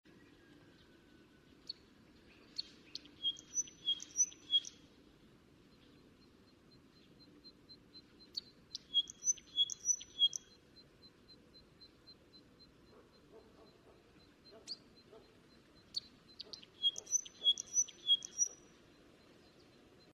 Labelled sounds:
Forest Wagtail (Dendronanthus indicus)
- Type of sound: call, song
- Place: Huairou Reservoir, Beijing, China
- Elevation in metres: 60
- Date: 2013-05-31 14:00